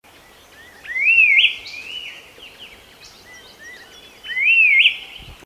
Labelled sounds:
Chestnut-crowned Laughingthrush (Trochalopteron erythrocephalum)
- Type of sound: call
- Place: Lava, Darjeeling, West Bengal, India
- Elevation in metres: 2100
- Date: 2009-04-29